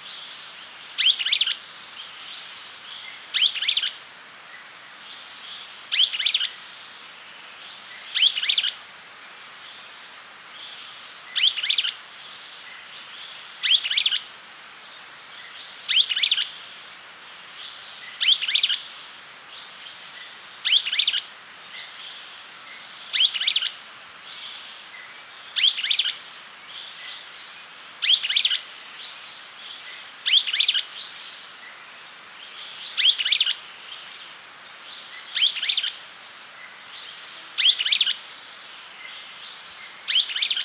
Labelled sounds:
Streaked Flycatcher (Myiodynastes maculatus)
- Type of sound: dawn song